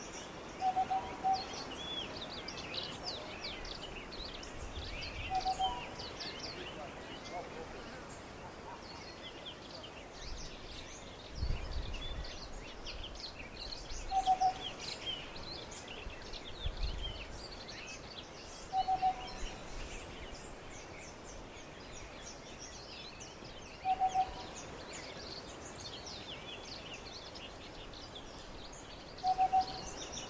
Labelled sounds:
Tropical Boubou (Laniarius major)
- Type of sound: song
- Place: Ol Pajeta Conservancy, Laikipia, Kenya
- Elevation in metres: 1800
- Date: 2015-05-02 16:00